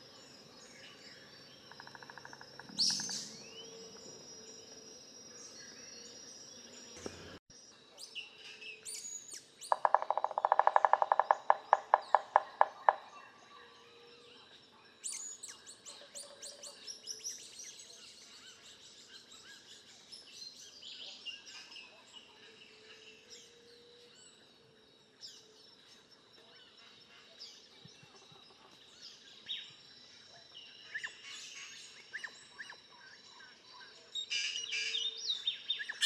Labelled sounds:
Golden-cheeked Woodpecker (Melanerpes chrysogenys)